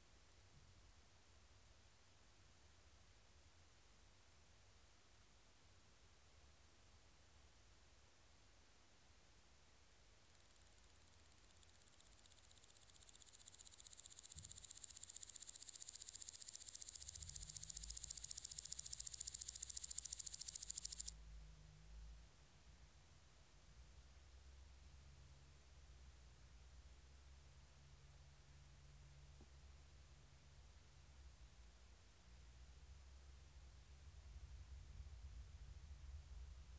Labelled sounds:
Woodland Grasshopper (Omocestus rufipes)